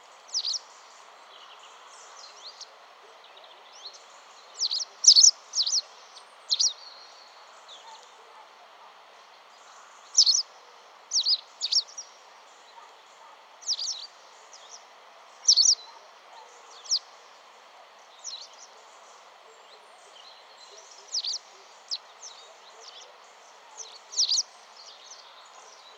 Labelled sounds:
White Wagtail (Motacilla alba)